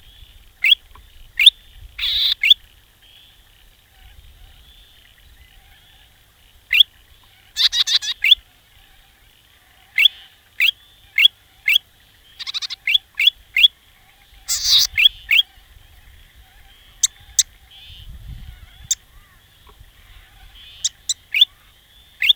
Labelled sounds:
Golden-headed Cisticola (Cisticola exilis)
- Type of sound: song